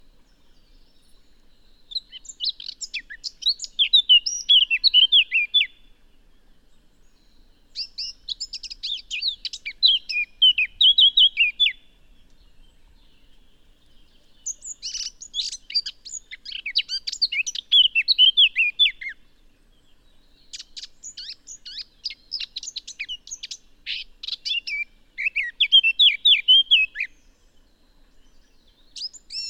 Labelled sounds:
Eurasian Blackcap (Sylvia atricapilla)
- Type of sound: song
- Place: Bugarach, Aude, Occitanie, France
- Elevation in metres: 460
- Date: 2018-07-02 06:00
- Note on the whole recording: Tascam DR05 - Wildtronics parabole - Audacity Normalisation -3db